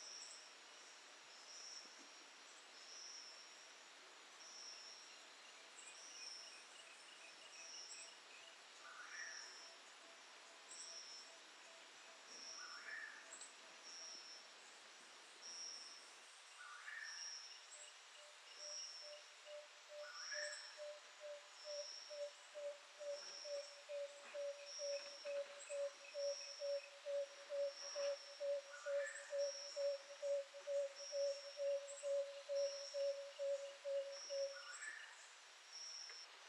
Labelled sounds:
Tawny-bellied Screech Owl (Megascops watsonii)
- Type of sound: song